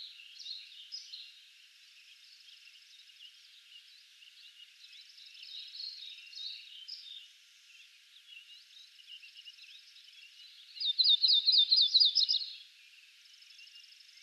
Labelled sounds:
Audubon's Warbler (Setophaga auduboni)
- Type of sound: song